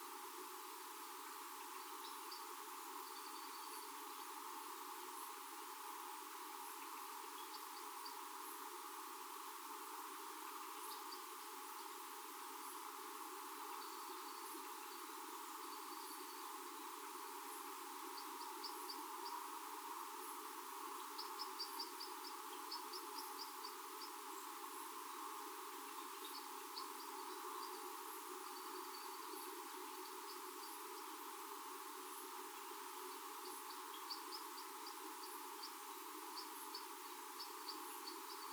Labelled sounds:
Common Blackbird (Turdus merula)